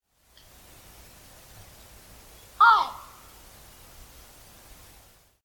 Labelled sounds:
Eurasian Bittern (Botaurus stellaris)
- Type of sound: nocturnal flight call
- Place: Arrondissement de Chinon (near Savigné-sur-Lathan), Indre-et-Loire, Centre-Val de Loire, France
- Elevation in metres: 90
- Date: 2024-01-12 00:55